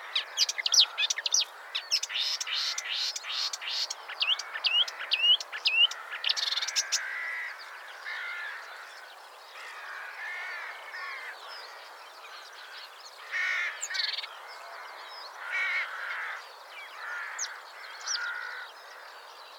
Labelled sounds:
Marsh Warbler (Acrocephalus palustris)
- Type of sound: song